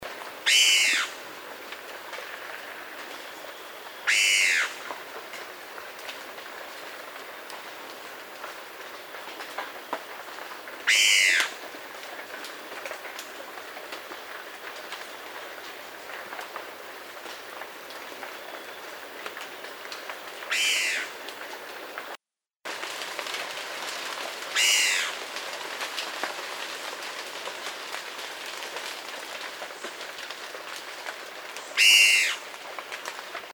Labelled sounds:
Tufted Antshrike (Mackenziaena severa)
- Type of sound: call
- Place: Parque do Zizo, Sao Paulo state, Brazil
- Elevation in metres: 700
- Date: 2006-05-07 10:44
- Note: humid forest - low down in dense bamboo